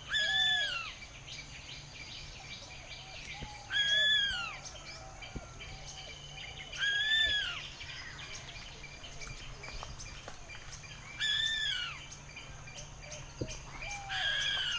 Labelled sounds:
Indian Pitta (Pitta brachyura)
- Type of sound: call